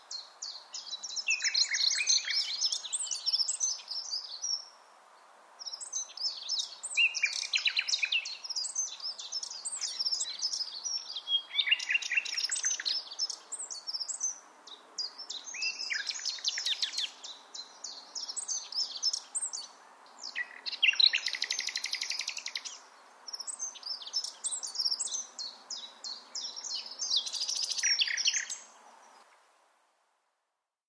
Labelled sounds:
Common Nightingale (Luscinia megarhynchos)
- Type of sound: Song